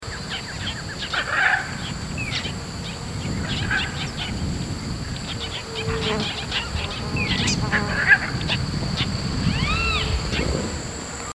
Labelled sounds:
Unicolored Blackbird (Agelasticus cyanopus)
- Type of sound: call
- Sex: female, male
- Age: adult
- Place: Pousada Piuval, Transpantaneira km 12, Poconé, MT, Brazil
- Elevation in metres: 120
- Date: 2020-11-04 08:00